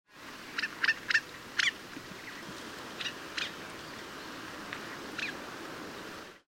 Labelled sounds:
Grey-headed Batis (Batis orientalis)
- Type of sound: call
- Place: Awash National Park, Ethiopia
- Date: 2015-12-06 7:30